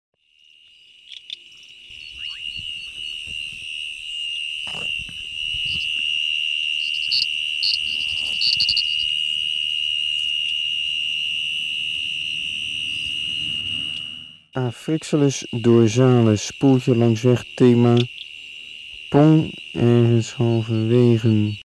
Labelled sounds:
Striped Spiny Reed Frog (Afrixalus dorsalis)